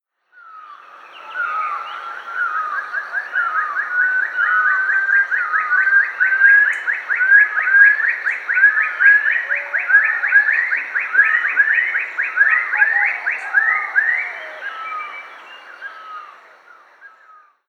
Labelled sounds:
Hill Partridge (Arborophila torqueola)
- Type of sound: duet, song
- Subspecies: torqueola
- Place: Back to Nature Eco Resort - Pokhara, Kaski, Gandaki Province, Nepal
- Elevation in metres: 1030
- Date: 2023-11-01 06:38